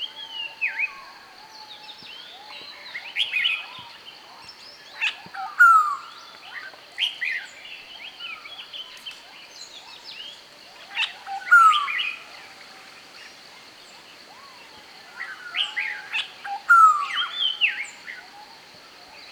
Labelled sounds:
Black-hooded Oriole (Oriolus xanthornus)
- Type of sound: song